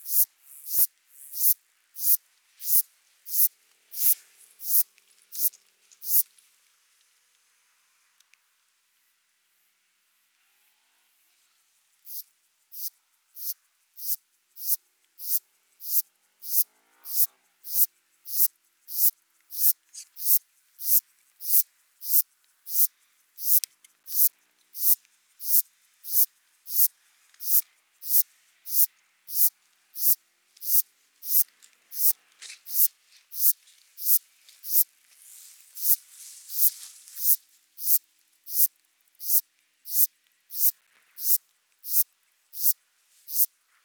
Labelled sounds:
Cottian Toothed Grasshopper (Stenobothrus cotticus)
- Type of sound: calling song